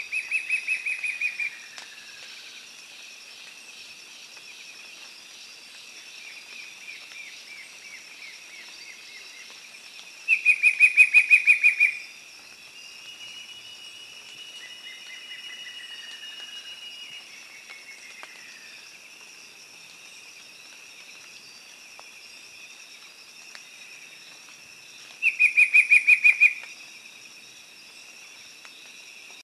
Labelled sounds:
East Amazonian Fire-eye (Pyriglena leuconota)